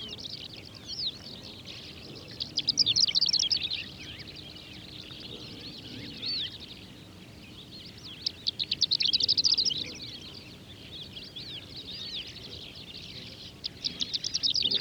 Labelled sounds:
Black-bellied Sandgrouse (Pterocles orientalis)
- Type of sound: flight call